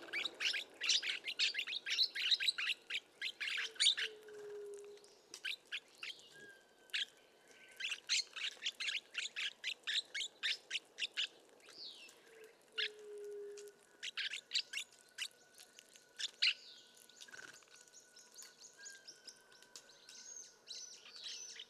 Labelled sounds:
Mexican Parrotlet (Forpus cyanopygius)
- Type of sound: call